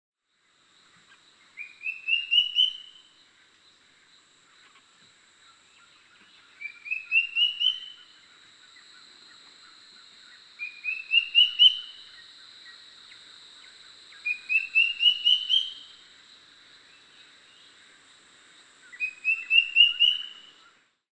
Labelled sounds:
Square-tailed Drongo-Cuckoo (Surniculus lugubris)
- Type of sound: song
- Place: Lower Kinabatangan River, Sabah, Borneo, Malaysia
- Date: 2017-02-12 11:00